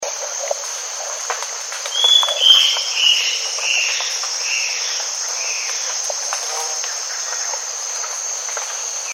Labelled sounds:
Reddish-winged Bare-eye (Phlegopsis erythroptera)
- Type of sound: song
- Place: Sacha Lodge, Sucumbios, Ecuador
- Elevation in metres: 250
- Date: 2010-01-16 06:45
- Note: Response to playback from unseen pair (same as in XC95595) that were moving through transitional forest understory in vicinity of a pair of Myrmeciza fortis. No ants spotted, but surely they must have been Ecitons